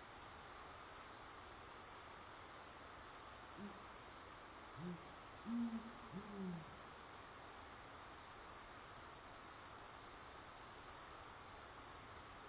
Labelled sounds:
Blakiston's Fish Owl (Bubo blakistoni)
- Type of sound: duet